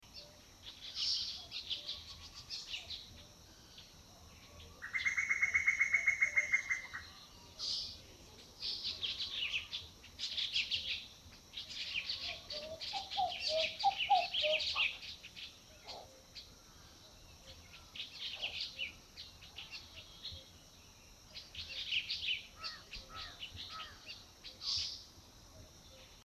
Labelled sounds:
Common Cuckoo (Cuculus canorus)
- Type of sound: call
- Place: 20th Mile, Pedong, West Bengal, India
- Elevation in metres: 1700
- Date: 2016-06-01 08:00